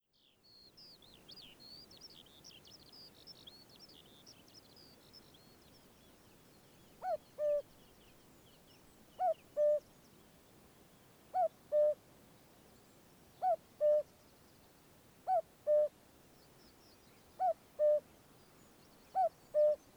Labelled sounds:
Common Cuckoo (Cuculus canorus)
- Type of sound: call
- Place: Inishbofin, Galway, County Galway, Ireland
- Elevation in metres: 10
- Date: 2019-05-22 07:30
- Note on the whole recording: Although the main subject is a calling male Cuckoo, the clip also contains a burst of Skylark song. The Skylark was singing before the Cuckoo started and had the good grace to stop and let the Cuckoo dominate the airwaves, before recommencing its own outpouring. No editing was carried out on the clip. The timings could not have been improved by a conductor!